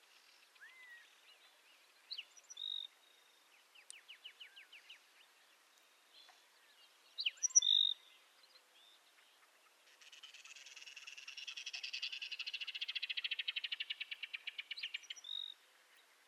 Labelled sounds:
Black-throated Sparrow (Amphispiza bilineata)
- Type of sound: song